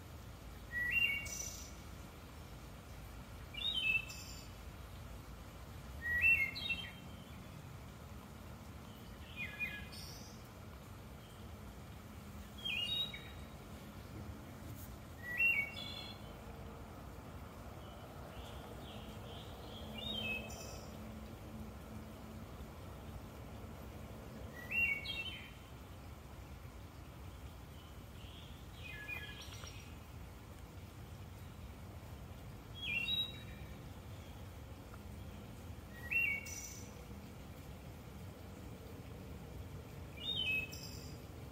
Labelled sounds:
Wood Thrush (Hylocichla mustelina)
- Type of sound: song
- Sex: male
- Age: adult
- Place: Panther Hollow Run Trail, Schenley Park (Pittsburgh), Allegheny County, Pennsylvania, United States
- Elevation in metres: 260
- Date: 2021-06-25 09:15
- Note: Wood thrush male singing above Panther Hollow Run